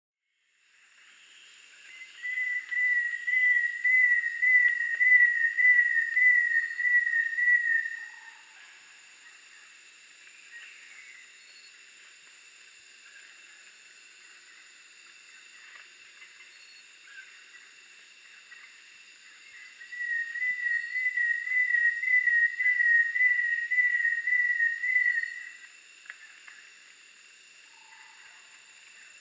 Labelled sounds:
Black-throated Antshrike (Frederickena viridis)
- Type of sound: song
- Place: Mozeskreek area, W Suriname, Suriname
- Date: 2015-03-14